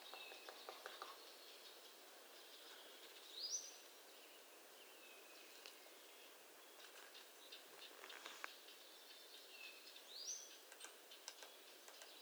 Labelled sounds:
Mountain Pygmy Owl (Glaucidium gnoma)
- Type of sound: call